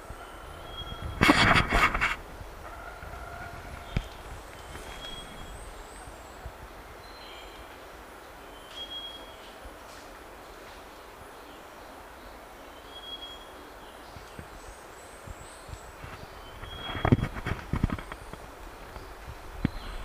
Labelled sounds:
Band-tailed Guan (Penelope argyrotis)